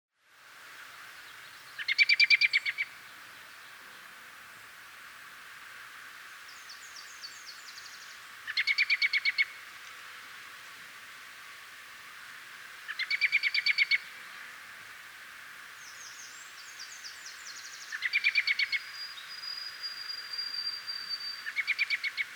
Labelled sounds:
American Robin (Turdus migratorius)
- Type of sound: call
- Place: Moosehorn NWR, Edmunds Division, Washington Co, Maine, United States
- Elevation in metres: 20
- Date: 2012-06-05 06:58